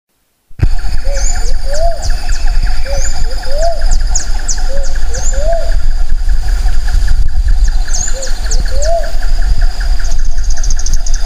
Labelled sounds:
Philippine Cuckoo-Dove (Macropygia tenuirostris)
- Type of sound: song
- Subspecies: borneensis
- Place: Sarawak, unspecified location, Malaysia
- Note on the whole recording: Recorded by James Eaton. Info on date and place of recording will be added later